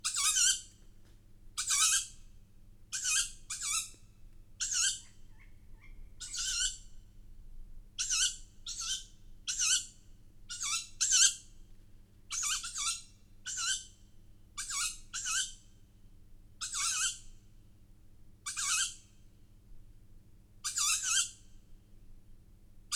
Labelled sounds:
Tawny Owl (Strix aluco)
- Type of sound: call
- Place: Ryedale District (near Helperthorpe), North Yorkshire, England, United Kingdom
- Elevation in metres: 80
- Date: 2012-07-12 23:14